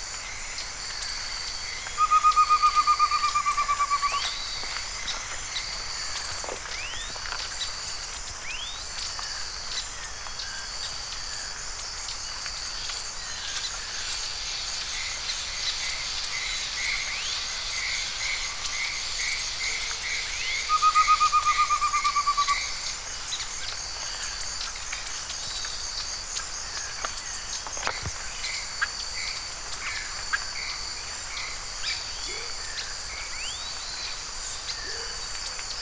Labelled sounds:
Amazonian Pygmy Owl (Glaucidium hardyi)
- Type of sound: song